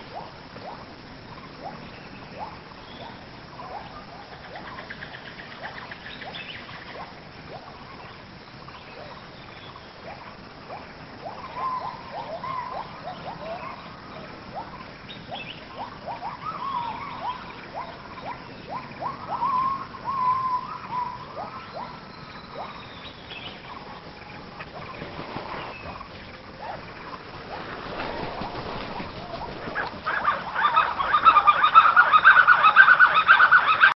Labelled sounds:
Bushy-crested Hornbill (Anorrhinus galeritus)
- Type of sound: call, song
- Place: Koto Parik Gadang Diateh, Kabupaten Solok Selatan, Sumatera Barat, Indonesia
- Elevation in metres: 1300
- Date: 2019-08-21 07:00